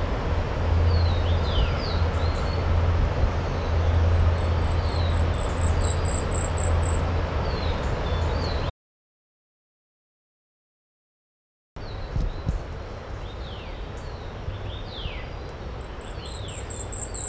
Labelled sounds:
Asian Stubtail (Urosphena squameiceps)
- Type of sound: song